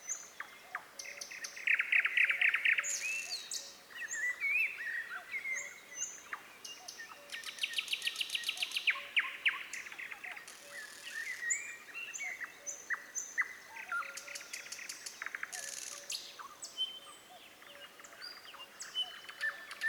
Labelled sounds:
Thrush Nightingale (Luscinia luscinia)
- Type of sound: song